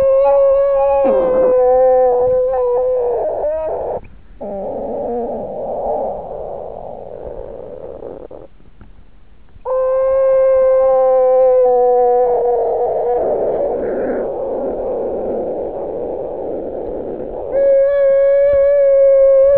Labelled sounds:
Magenta Petrel (Pterodroma magentae)
- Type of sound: call